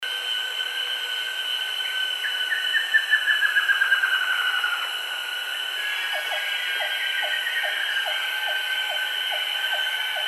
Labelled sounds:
Scarlet-rumped Trogon (Harpactes duvaucelii)
- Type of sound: song
- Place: Kubah National Park, nr Park HQ, Sarawak, Malaysia
- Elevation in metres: 180
- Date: 2014-02-16 09:11